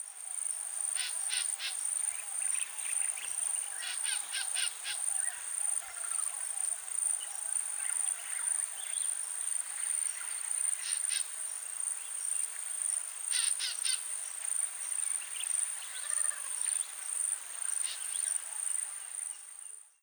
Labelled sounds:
African Reed Warbler (Acrocephalus baeticatus)
- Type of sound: call
- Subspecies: cinnamomeus
- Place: Sandicoly (palmeraie), Fatick, Senegal
- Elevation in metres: 5
- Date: 2017-06-18 08:30